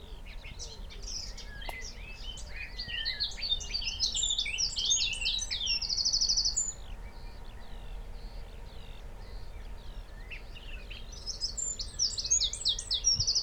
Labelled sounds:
Eurasian Blackcap (Sylvia atricapilla)
- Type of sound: song
- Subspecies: atricapilla
- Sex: male
- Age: adult
- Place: Ryedale District (near West Lutton), North Yorkshire, England, United Kingdom
- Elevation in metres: 100
- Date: 2022-05-08 08:02
- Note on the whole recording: Blackcap song ... xlr SASS on tripod to Zoom H5 ... time edited extended unattended recording ... background noise